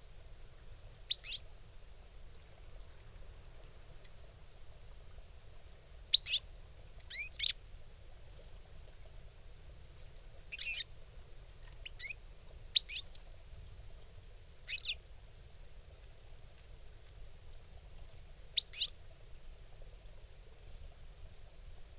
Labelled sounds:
European Goldfinch (Carduelis carduelis)